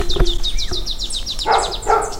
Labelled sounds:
Black-crested Warbler (Myiothlypis nigrocristata)
- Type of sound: song
- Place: Vereda Fraylejonal, La Calera, Cundinamarca, Colombia
- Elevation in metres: 3100
- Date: 2016-08-01 07:30
- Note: One individual seen and heard on forest edge at understory. Recording distance was 10 meters